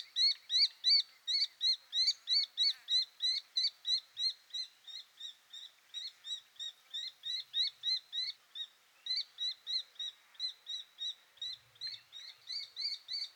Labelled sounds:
Common Kestrel (Falco tinnunculus)
- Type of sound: call